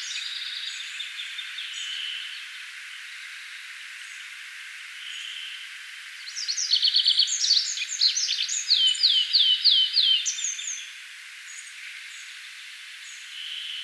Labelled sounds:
Olive-backed Pipit (Anthus hodgsoni)
- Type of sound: song